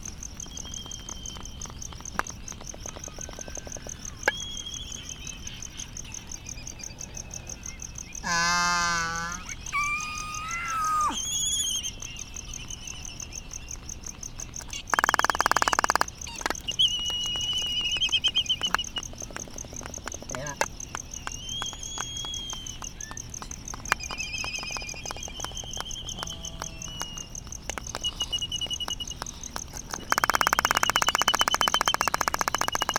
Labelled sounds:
Laysan Albatross (Phoebastria immutabilis)